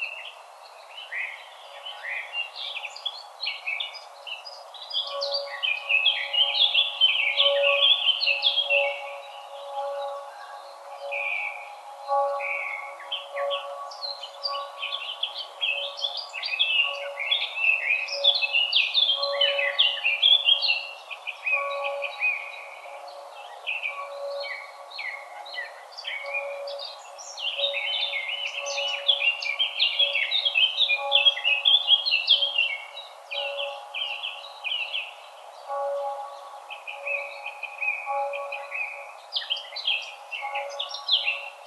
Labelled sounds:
Eurasian Blackcap (Sylvia atricapilla)
- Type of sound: song